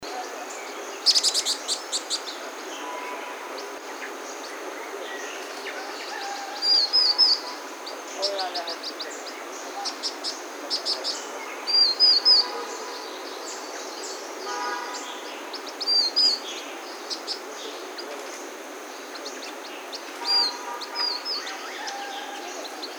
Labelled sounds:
Ashy-throated Parrotbill (Sinosuthora alphonsiana)
- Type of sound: call, song
- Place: Fuhu temple, Emei Shan, Sichuan, China
- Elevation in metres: 540
- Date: 2014-05-29 07:47